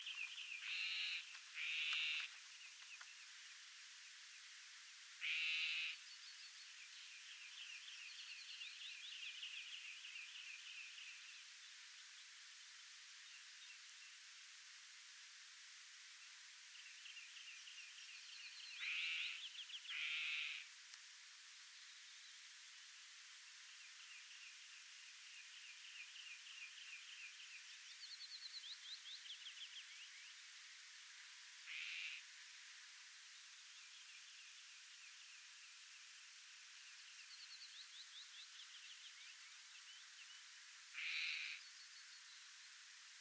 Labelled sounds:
Great Grey Shrike (Lanius excubitor)
- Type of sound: call
- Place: Kautokeino, Finnmark, Norway
- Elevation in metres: 320
- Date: 2015-06-13 05:00
- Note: Zoom H6 Telinga stereo PIP, same recording as XC298108 which has enhanced levels